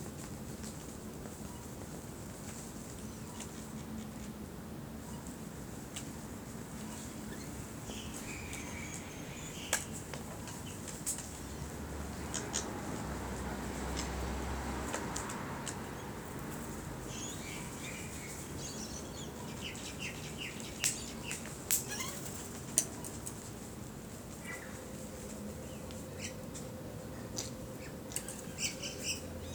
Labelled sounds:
Common Myna (Acridotheres tristis)
- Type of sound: song